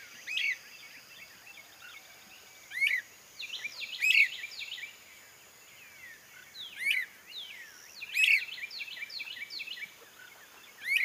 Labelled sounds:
Great Crested Flycatcher (Myiarchus crinitus)
- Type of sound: dawn song